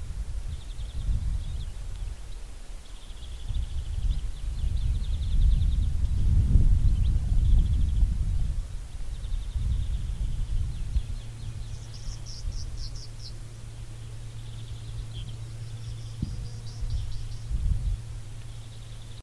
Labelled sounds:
Cyprus Wheatear (Oenanthe cypriaca)